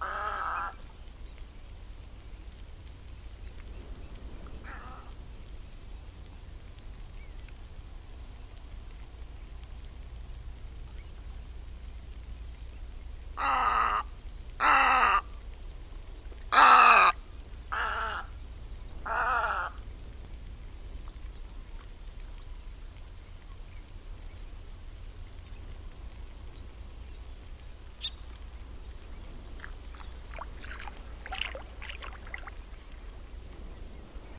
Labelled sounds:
Little Egret (Egretta garzetta)
- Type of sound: call